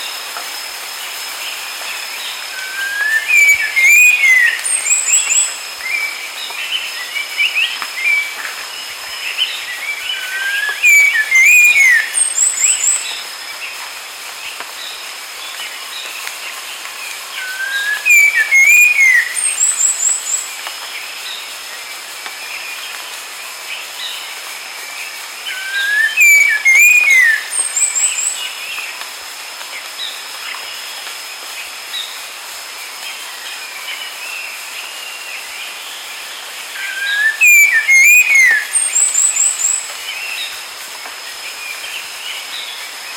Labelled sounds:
Spot-winged Thrush (Geokichla spiloptera)